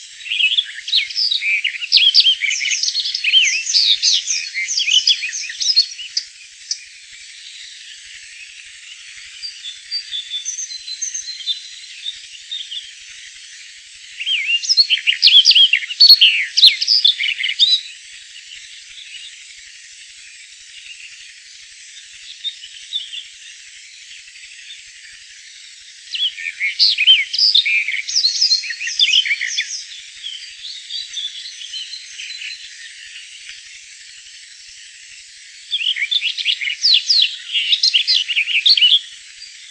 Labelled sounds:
Barred Warbler (Curruca nisoria)
- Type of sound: song
- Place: Berlin, Berlin, Germany
- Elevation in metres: 50
- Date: 2013-05-09 11:00